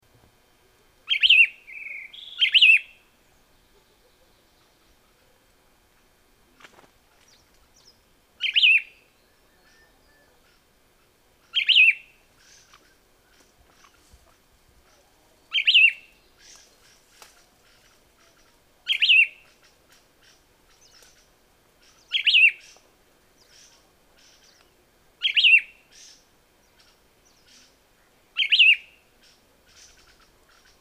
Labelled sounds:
Striped Laughingthrush (Trochalopteron virgatum)
- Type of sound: song
- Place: Mount Victoria, Myanmar
- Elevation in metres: 1900
- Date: 2011-01-14 16:30